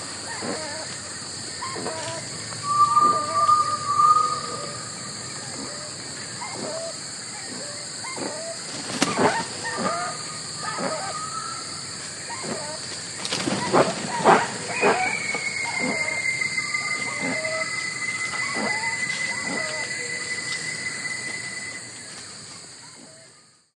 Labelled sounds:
Spix's Guan (Penelope jacquacu)
- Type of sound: agitated alarm calls